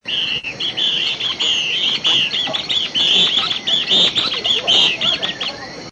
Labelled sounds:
Yellow-bellied Elaenia (Elaenia flavogaster)
- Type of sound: song
- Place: Engenho Opinioso, Amaraji, Pernambuco, Brazil
- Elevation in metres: 510
- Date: 2005-04-15 17:20